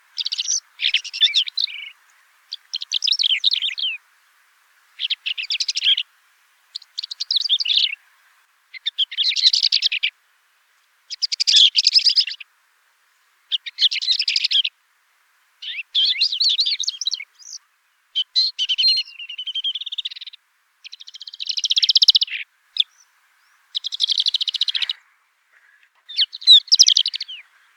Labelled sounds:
Greater Short-toed Lark (Calandrella brachydactyla)
- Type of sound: song
- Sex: female, male
- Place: Grosseto, Provincia di Grosseto, Toscana, Italy
- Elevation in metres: 10
- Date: 2010-06-14 17:30